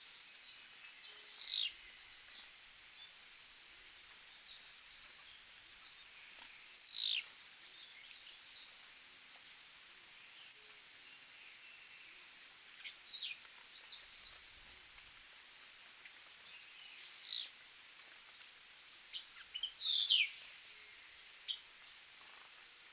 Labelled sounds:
Long-tailed Bush Warbler (Locustella caudata)
- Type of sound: call